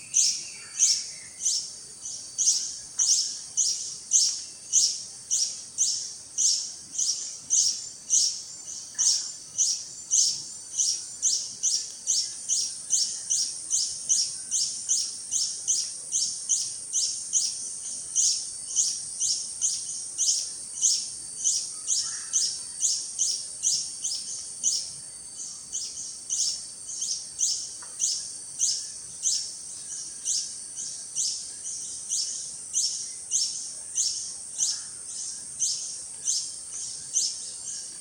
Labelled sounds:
Long-billed Hermit (Phaethornis longirostris)
- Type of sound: song